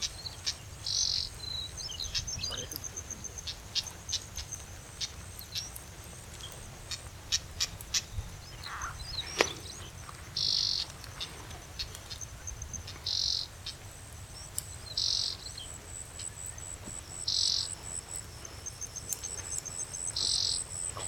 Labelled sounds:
White-tailed Stonechat (Saxicola leucurus)
- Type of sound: call, song
- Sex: male
- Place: Panchanandapur IBA, Malda, West Bengal, India
- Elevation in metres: 30
- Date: 2021-01-04 11:31